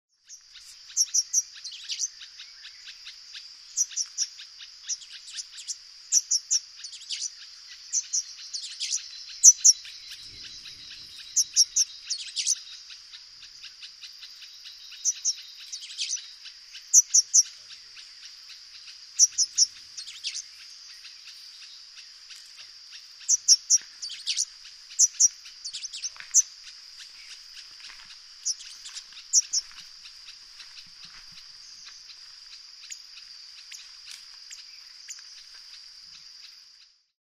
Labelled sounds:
Petit's Cuckooshrike (Campephaga petiti)
- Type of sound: song
- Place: Buhoma, Bwindi Impenetrable Forest, Uganda
- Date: 2022-06-25 17:00